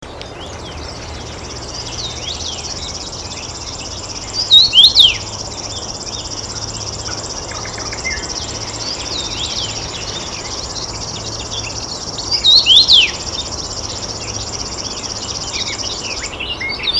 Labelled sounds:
River Warbler (Locustella fluviatilis)
- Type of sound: song
- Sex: male
- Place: Cheboksary, gorod Cheboksary, Chuvashskaya Respublika, Russian Federation
- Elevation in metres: 70
- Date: 2015-06-04 13:00